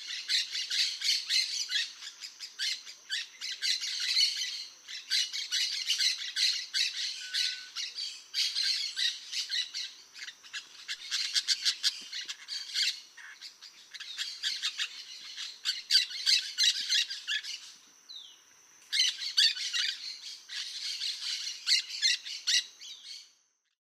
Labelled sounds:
Orange-chinned Parakeet (Brotogeris jugularis)